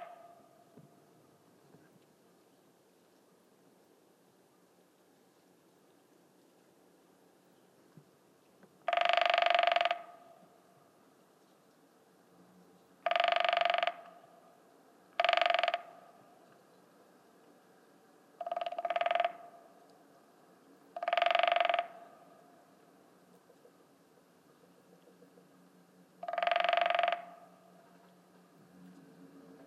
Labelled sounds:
Arizona Woodpecker (Leuconotopicus arizonae)
- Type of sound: drumming